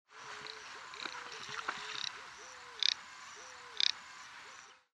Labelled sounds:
Garganey (Spatula querquedula)
- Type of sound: call
- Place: Lake Awassa, Ethiopia
- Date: 2015-12-16 18:00